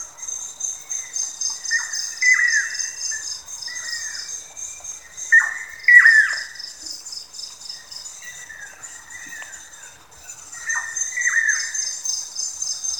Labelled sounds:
Malaysian Eared Nightjar (Lyncornis temminckii)
- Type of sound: song
- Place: Johor (near Mersing), Johor, Malaysia
- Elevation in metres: 0
- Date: 2017-08-20 06:44
- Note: seen flying